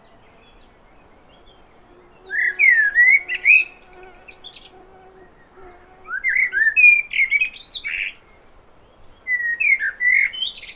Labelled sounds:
Common Blackbird (Turdus merula)
- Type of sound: song